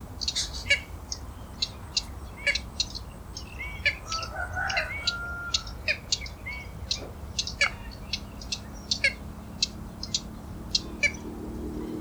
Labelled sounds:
Grey-headed Swamphen (Porphyrio poliocephalus)
- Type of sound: call
- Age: adult
- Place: Ban Khlong Suan (near Tambon Ban Khlong Suan), Amphoe Phra Samut Chedi, Chang Wat Samut Prakan, Thailand
- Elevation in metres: 0
- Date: 2023-12-24 11:26